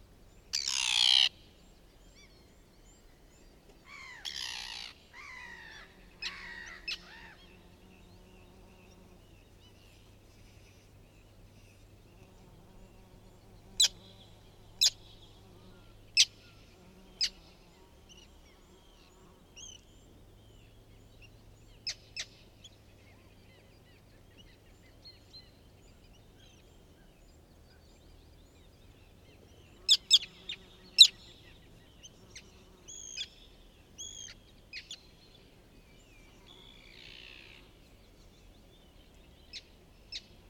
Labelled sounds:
Arctic Tern (Sterna paradisaea)